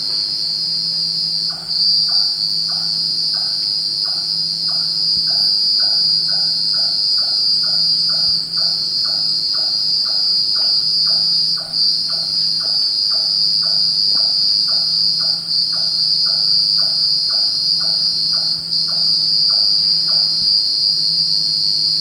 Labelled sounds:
Large-tailed Nightjar (Caprimulgus macrurus)
- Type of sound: song
- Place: Carita, Kabupaten Pandeglang, Banten, Indonesia
- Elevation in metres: 10
- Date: 2015-05-16 18:30